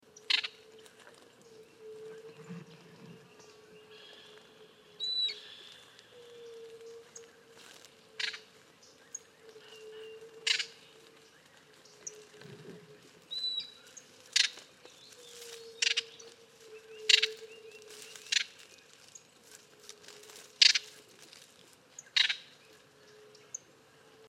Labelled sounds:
Streak-backed Oriole (Icterus pustulatus)
- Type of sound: call
- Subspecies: microstictus
- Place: Pichilingue Road, Sinaloa, Mexico
- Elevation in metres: 200
- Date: 2019-04-18 07:43
- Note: short, hard rattles